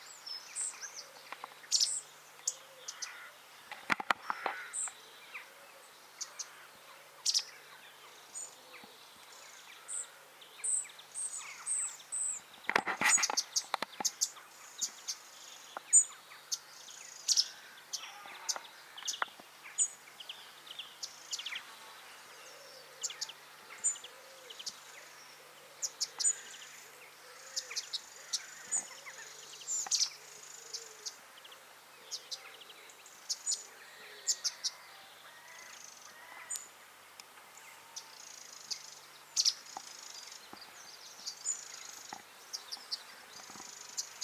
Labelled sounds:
Spotted Flycatcher (Muscicapa striata)
- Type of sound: alarm call, begging call
- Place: Clashaganniv, County Cork, Ireland
- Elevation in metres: 30
- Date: 2018-07-12 07:57
- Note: Mostly tacking calls, with a few buzzy calls heard from the juveniles within a family group. High pass filter applied below 2kHz